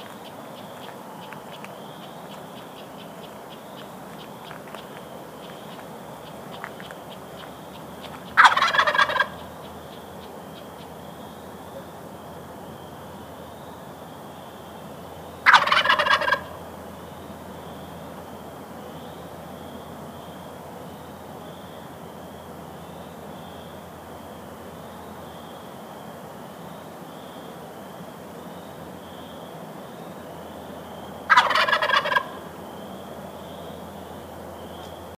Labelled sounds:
Wild Turkey (Meleagris gallopavo)
- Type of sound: call